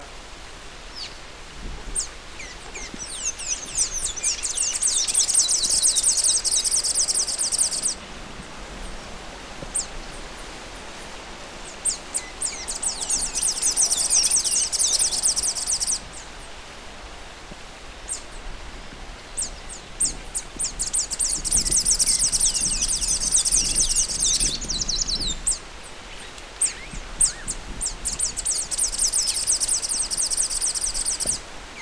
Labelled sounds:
Burnished-buff Tanager (Stilpnia cayana)
- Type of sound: song
- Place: Camturama area, Amazonas, Venezuela
- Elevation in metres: 50
- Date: 1997-03-28 17:00
- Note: ID certainty 100%. (Archiv. tape 58 side B track 13 seq. A)